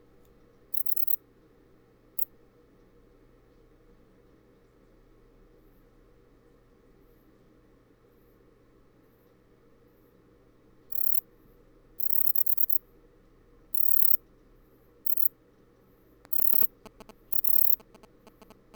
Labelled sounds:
Bicolorana bicolor
- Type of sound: calling song
- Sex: male
- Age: adult
- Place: W Stara Planina Mts., under Kom tourist hostel (new), Bulgaria
- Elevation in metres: 1250
- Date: 2010-10-04 09:00
- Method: studio recording